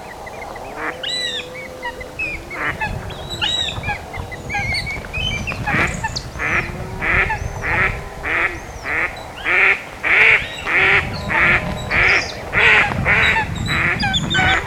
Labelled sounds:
Mallard (Anas platyrhynchos)
- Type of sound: alarm call